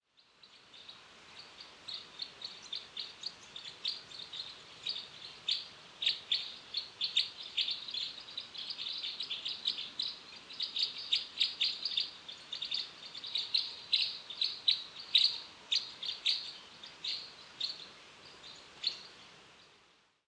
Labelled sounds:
Red Crossbill (Loxia curvirostra)
- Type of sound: flight call
- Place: Umeå stad, Västerbottens län, Sweden
- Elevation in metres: 10
- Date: 2021-08-28 10:00